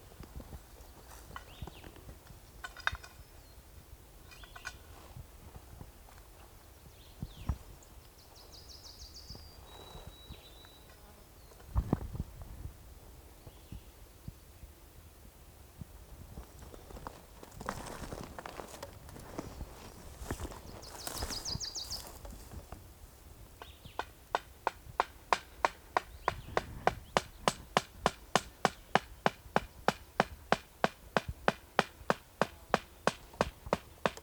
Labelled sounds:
White-throated Sparrow (Zonotrichia albicollis)
- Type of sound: song